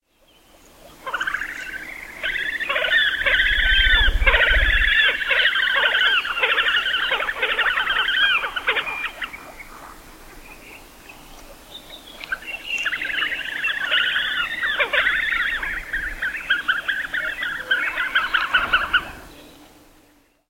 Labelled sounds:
Horned Grebe (Podiceps auritus)
- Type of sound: call
- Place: Kala-altaat, Joutsa, Central Finland, Finland
- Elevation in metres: 110
- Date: 2009-05-18 07:00